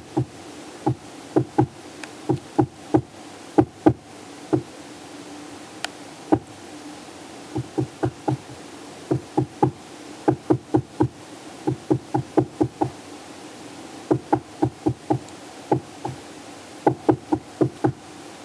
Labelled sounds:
Black Woodpecker (Dryocopus martius)
- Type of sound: drumming